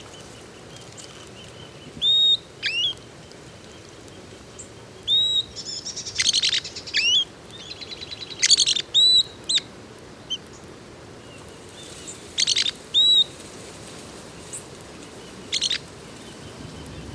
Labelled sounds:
Southern Beardless Tyrannulet (Camptostoma obsoletum)
- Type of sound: song, subsong
- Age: adult
- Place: Damião, Paraíba, Brazil
- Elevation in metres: 600
- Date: 2022-10-27 10:30